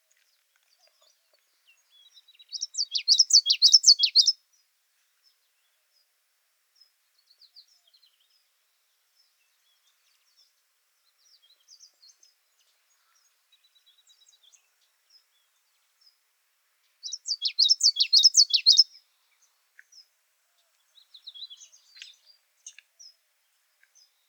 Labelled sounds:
Common Yellowthroat (Geothlypis trichas)
- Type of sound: song
- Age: adult
- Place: Topolobampo, Ahome, Sinaloa, Mexico
- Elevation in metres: 40
- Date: 2020-04-08 07:00